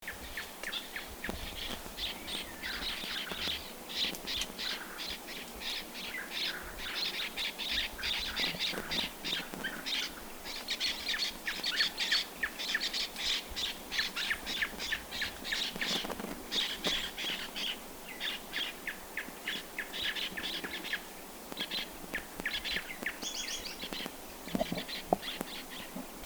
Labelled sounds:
Scaly-headed Parrot (Pionus maximiliani)
- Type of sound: flight call
- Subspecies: maximiliani
- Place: Conde, State of Bahia, Brazil
- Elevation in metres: 100
- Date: 2014-02-03 06:00
- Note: FCF753 - Fonoteca Casa da Floresta